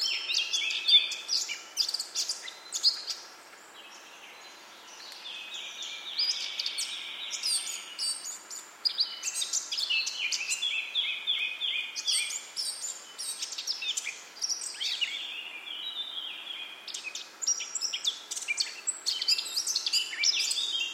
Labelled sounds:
Eurasian Blackcap (Sylvia atricapilla)